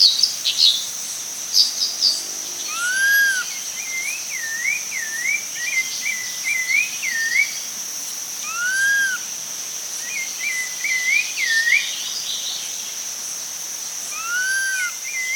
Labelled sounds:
Swainson's Flycatcher (Myiarchus swainsoni)
- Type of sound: call, song
- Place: Victoria, Entre Ríos, Argentina
- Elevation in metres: 10
- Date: 2017-11-29 10:00